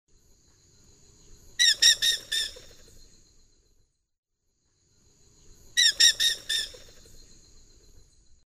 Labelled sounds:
Dusky-headed Parakeet (Aratinga weddellii)
- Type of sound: take-off calls
- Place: Orellana: Laguna Añangu ('Napo Wildlife Center'), s-bank Río Napo, Ecuador
- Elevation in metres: 235
- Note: Moore et al. 2013: Bird Sounds of Ecuador DVD Single bird. Looped once